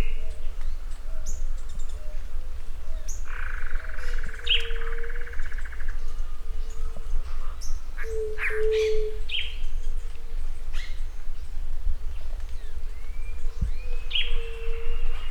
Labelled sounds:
Mato Grosso Antbird (Cercomacra melanaria)
- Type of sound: song